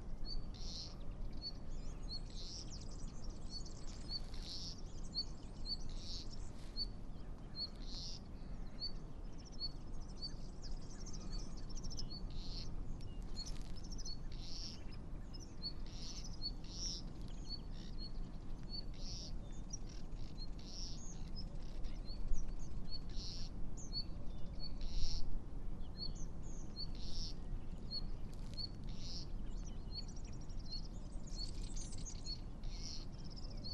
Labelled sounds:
Moussier's Redstart (Phoenicurus moussieri)